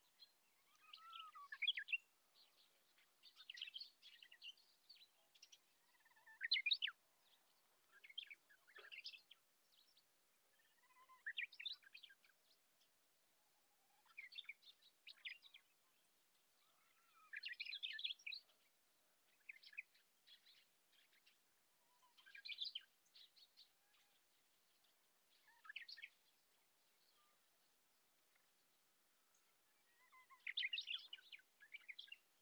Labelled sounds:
Manchurian Bush Warbler (Horornis canturians)
- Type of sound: song